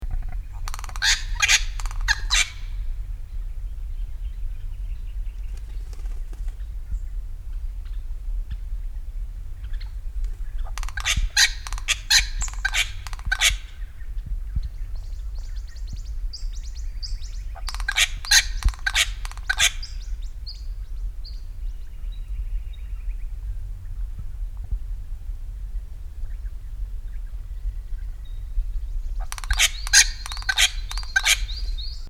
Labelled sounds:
Little Wattlebird (Anthochaera chrysoptera)
- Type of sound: song
- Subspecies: chrysoptera
- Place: Mogo Creek, Yengo National Park, New South Wales, Australia
- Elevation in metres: 240
- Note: bill clacking while singing as well